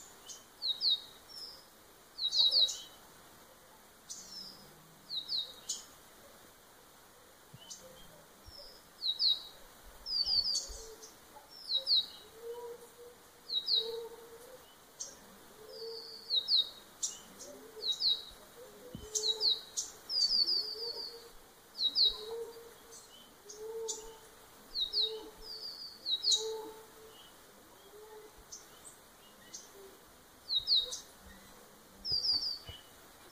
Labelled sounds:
West Mexican Euphonia (Euphonia godmani)
- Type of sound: call